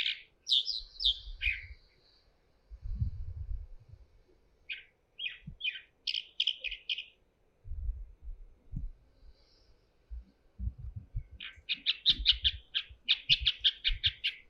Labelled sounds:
Patagonian Mockingbird (Mimus patagonicus)